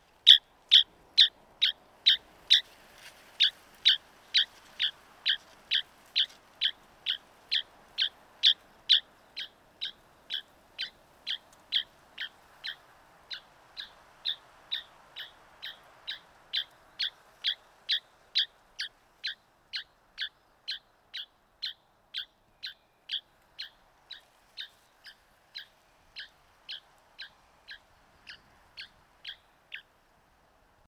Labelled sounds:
Neblina Tapaculo (Scytalopus altirostris)
- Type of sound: song